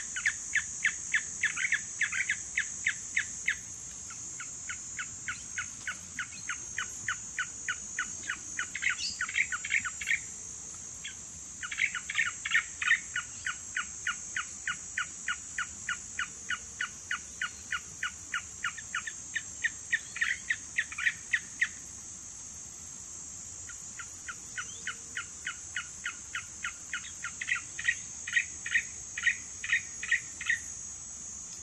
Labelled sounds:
Southern White-fringed Antwren (Formicivora grisea)